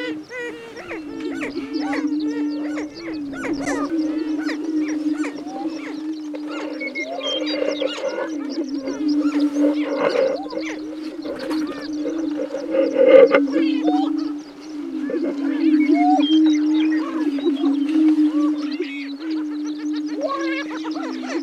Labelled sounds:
Greater Prairie Chicken (Tympanuchus cupido)
- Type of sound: call